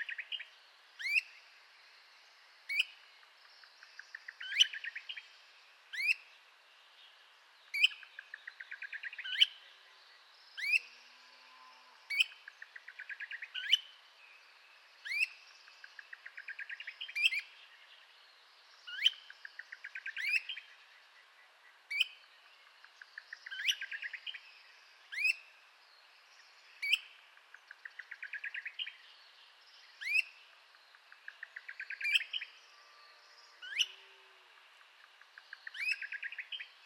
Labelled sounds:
Nutting's Flycatcher (Myiarchus nuttingi)
- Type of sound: dawn song